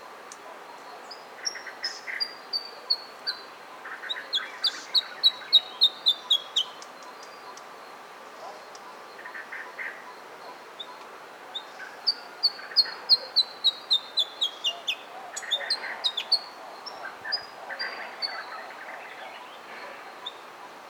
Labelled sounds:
Olive Sunbird (Cyanomitra olivacea)
- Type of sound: song